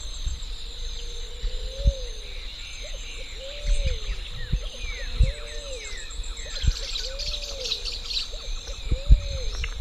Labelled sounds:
Pale-vented Pigeon (Patagioenas cayennensis)
- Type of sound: song
- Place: Juan Guerra, San Martin, Peru
- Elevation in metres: 350
- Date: 2006-09-27 07:00